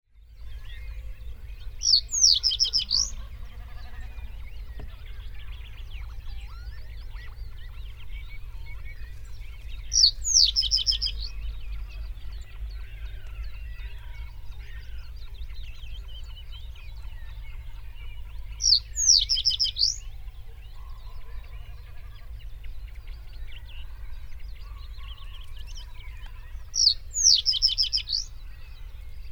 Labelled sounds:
Common Reed Bunting (Emberiza schoeniclus)
- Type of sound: song
- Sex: male
- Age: adult
- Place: Gmina Kampinos (near Kampinos), warszawski zachodni, mazowieckie, Poland
- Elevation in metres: 90
- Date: 2020-04-13 08:30